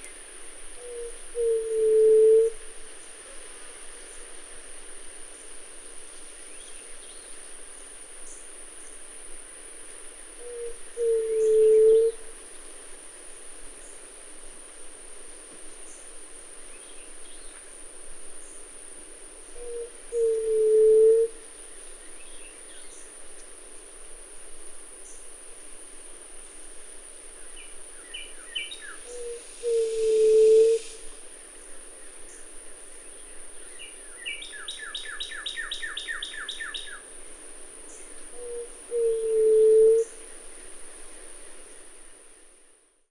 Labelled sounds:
White-tipped Dove (Leptotila verreauxi)
- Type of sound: song